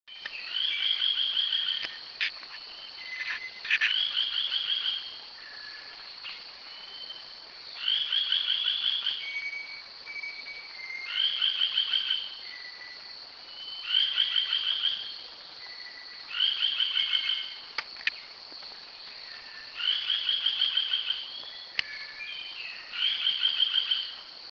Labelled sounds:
Para Foliage-gleaner (Automolus paraensis)
- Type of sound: song
- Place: ESEC Terra do Meio, Altamira/PA, Brazil
- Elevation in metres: 199
- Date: 2008-04-27 16:20
- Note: Terra Firme forest